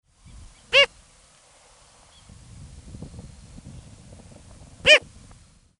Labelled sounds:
Short-eared Owl (Asio flammeus)
- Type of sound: call
- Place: Villa Maria, Cordoba, Argentina
- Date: 1983-04-21 17:00